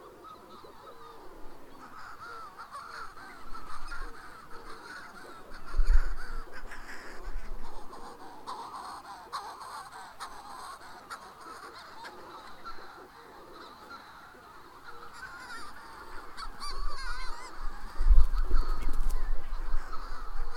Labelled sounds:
Manx Shearwater (Puffinus puffinus)